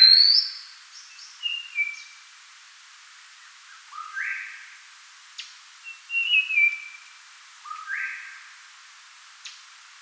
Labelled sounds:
Fülleborn's Boubou (Laniarius fuelleborni)
- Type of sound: call